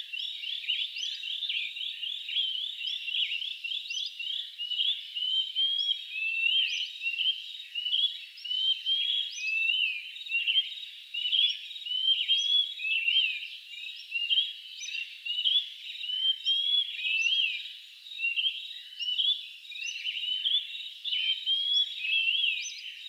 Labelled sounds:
Greater Pewee (Contopus pertinax)
- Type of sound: dawn song